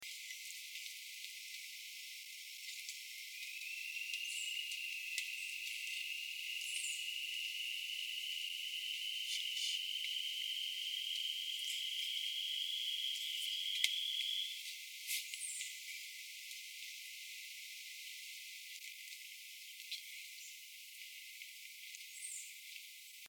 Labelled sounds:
Spillmann's Tapaculo (Scytalopus spillmanni)
- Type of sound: song
- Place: Bellavista, Tandayapa, Ecuador
- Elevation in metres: 2200
- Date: 2005-03-06 16:00